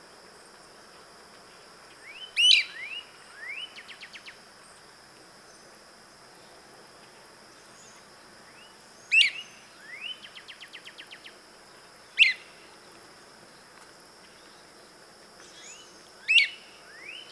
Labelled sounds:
Great Crested Flycatcher (Myiarchus crinitus)
- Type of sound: call